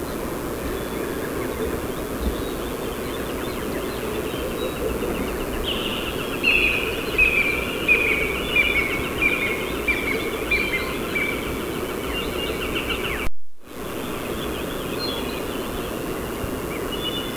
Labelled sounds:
Strong-billed Woodcreeper (Xiphocolaptes promeropirhynchus)
- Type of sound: song